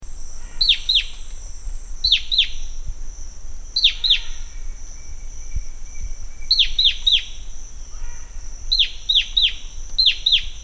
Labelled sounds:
Dot-winged Antwren (Microrhopias quixensis)
- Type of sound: call
- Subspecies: bicolor
- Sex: male
- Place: Fazenda Marandu, Juína, Mato Grosso, Brazil
- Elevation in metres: 320
- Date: 2012-01-17 11:19